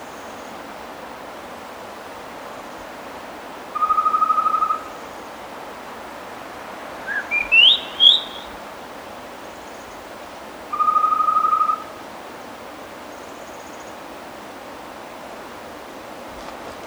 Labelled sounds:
Slender-billed Scimitar Babbler (Pomatorhinus superciliaris)